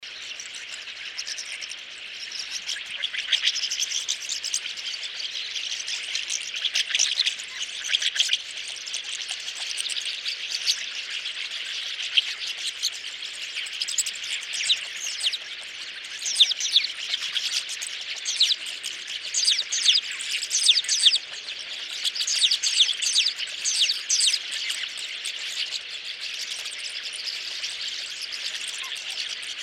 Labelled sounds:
Rosy Starling (Pastor roseus)
- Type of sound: song
- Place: Blagadarnoe, Kazakhstan
- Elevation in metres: 1078
- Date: 2011-05-24 11:56
- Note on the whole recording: colony of around 10.000 individuals